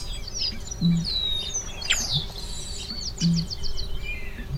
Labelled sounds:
Pinnated Bittern (Botaurus pinnatus)
- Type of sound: song
- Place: Tremembé, São Paulo, Brazil
- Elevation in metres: 550
- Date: 2017-01-05 07:30